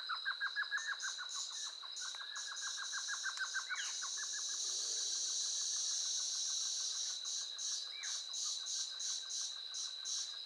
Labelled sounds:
Elf Owl (Micrathene whitneyi)